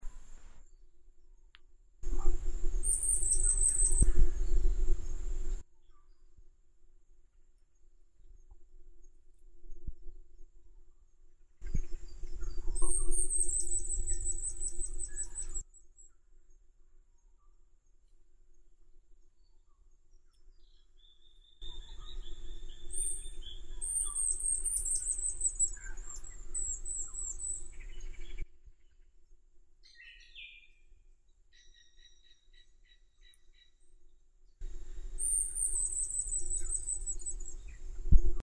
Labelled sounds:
Wallace's Fairywren (Sipodotus wallacii)
- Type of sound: song
- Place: Ekame Lodge, Elevala River, not far from Kiunga, Western Province, Papua New Guinea
- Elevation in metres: 40
- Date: 2018-06-14 11:00